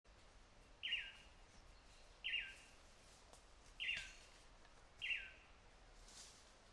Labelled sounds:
Yungas Manakin (Chiroxiphia boliviana)
- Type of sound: call
- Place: Refugio Los Volcanes, Santa Cruz, Bolivia
- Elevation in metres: 1100
- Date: 2016-09-06 15:30